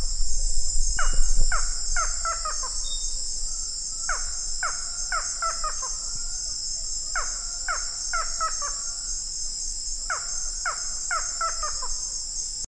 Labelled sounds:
Cryptic Forest Falcon (Micrastur mintoni)
- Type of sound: call